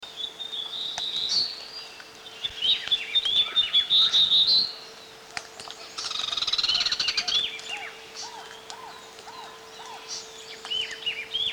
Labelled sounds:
Grey-and-gold Warbler (Myiothlypis fraseri)
- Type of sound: song
- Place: near Sozoranga, Loja, Ecuador
- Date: 1991-02-04
- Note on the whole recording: Previously published on AVoCet as AV10201. Certainty: 100%. ID determined by: seen. GPS: Google Earth